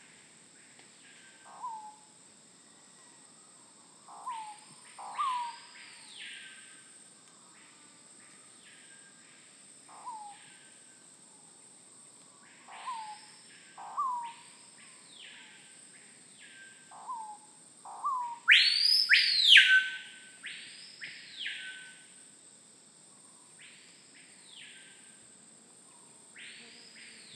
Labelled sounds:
Screaming Piha (Lipaugus vociferans)
- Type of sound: song